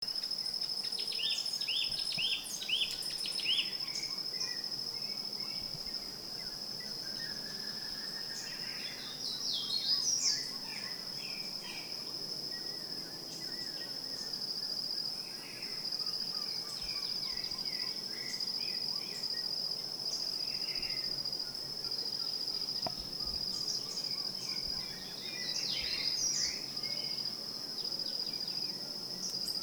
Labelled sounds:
Grey-headed Tanager (Eucometis penicillata)
- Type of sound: song
- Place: Brasilândia, Mato Grosso do Sul, Brazil
- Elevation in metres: 360
- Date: 2013-11-12 06:30
- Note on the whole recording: FCF0847 - Fonoteca Casa da Floresta